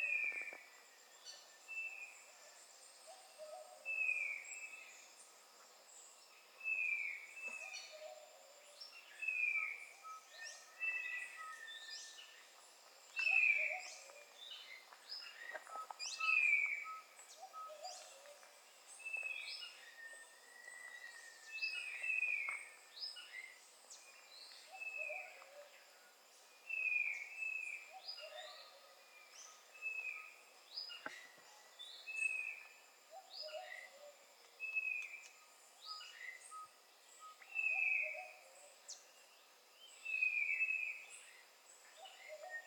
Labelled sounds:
Slaty-capped Shrike-Vireo (Vireolanius leucotis)
- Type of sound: song